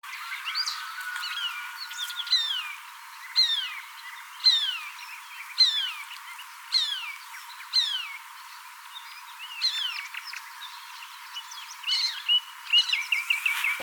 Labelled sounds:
Shikra (Accipiter badius)
- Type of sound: call
- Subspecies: cenchroides
- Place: Temirlan, Ordabasy District, South Kazakhstan, Kazakhstan
- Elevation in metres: 280
- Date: 2014-05-15 04:30